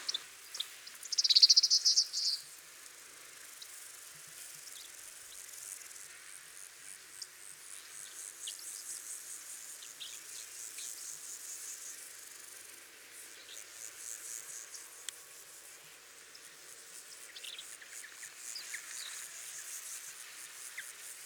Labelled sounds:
Pine Bunting (Emberiza leucocephalos)
- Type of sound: alarm call, call, flight call
- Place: Tosontsengel, Zavkhan, Mongolia
- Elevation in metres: 2100
- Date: 2022-09-07 14:00